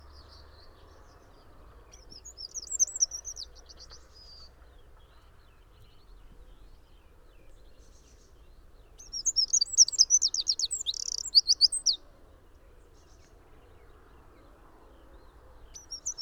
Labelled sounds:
Eurasian Wren (Troglodytes troglodytes)
- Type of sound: song
- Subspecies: troglodytes
- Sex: male
- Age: adult
- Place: Ryedale District (near Helperthorpe), North Yorkshire, England, United Kingdom
- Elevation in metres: 80
- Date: 2021-02-21 07:46